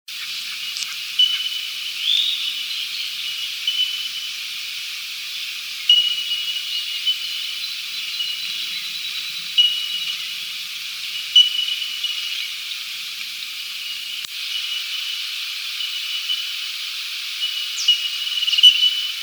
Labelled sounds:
Bell Miner (Manorina melanophrys)
- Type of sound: song
- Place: Wollemi National Park, New South Wales, Australia
- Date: 2007-07-30